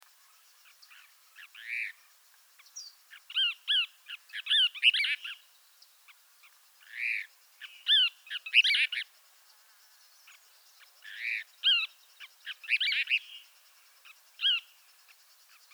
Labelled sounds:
Cassin's Kingbird (Tyrannus vociferans)
- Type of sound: call, song
- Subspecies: vociferans
- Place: San Bernardino National Wildlife Refuge, Cochise County, Arizona, United States
- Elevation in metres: 1100
- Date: 2020-04-02 08:27